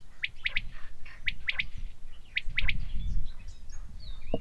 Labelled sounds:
Common Quail (Coturnix coturnix)
- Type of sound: song
- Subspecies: conturbans
- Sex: male
- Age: adult
- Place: CAC3, São Bartolomeu de Regatos, Portugal
- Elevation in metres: 260
- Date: 2023-07-13 20:28